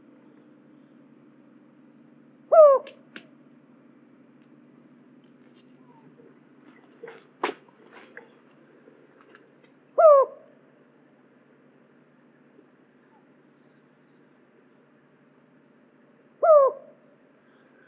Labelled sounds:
Collared Scops Owl (Otus lettia)
- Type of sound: song